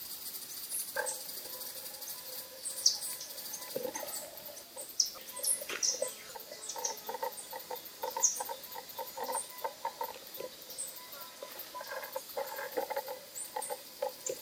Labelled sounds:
Paradise Tanager (Tangara chilensis)
- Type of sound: call, song
- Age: adult
- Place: Sinop, Cascalheiras - Mato Grosso, Brazil
- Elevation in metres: 340
- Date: 2022-09-22 9:54
- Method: in the hand